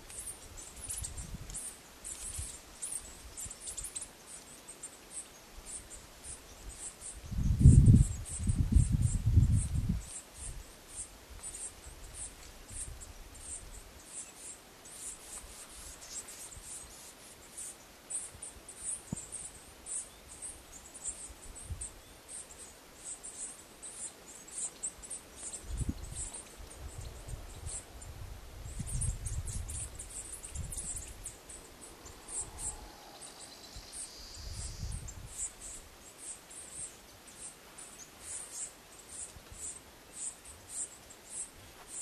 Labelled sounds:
Black-headed Hemispingus (Pseudospingus verticalis)